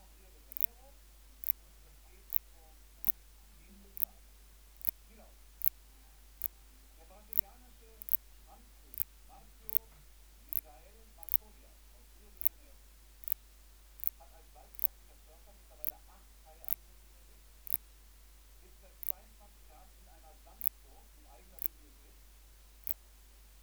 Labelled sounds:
Mediterranean Katydid (Phaneroptera nana)
- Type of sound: calling song